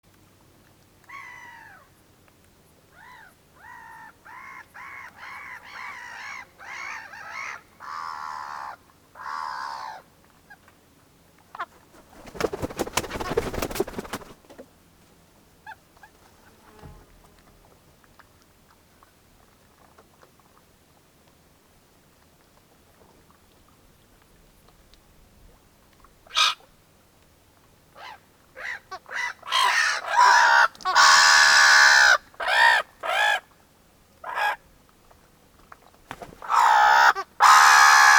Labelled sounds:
Black-headed Gull (Chroicocephalus ridibundus)
- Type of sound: begging call, call
- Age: adult, juvenile
- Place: Vorotynsky District, Nizhny Novgorod Oblast, Russian Federation
- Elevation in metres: 60
- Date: 2020-08-03 08:00